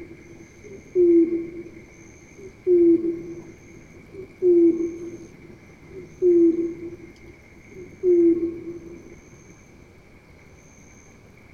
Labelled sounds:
Japanese Night Heron (Gorsachius goisagi)
- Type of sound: song